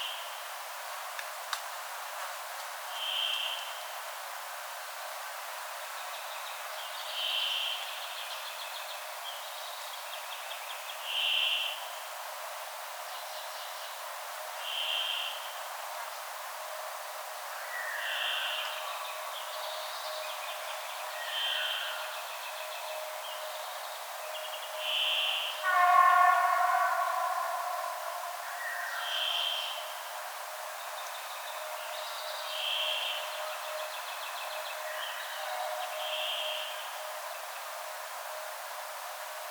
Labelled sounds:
Brambling (Fringilla montifringilla)
- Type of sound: call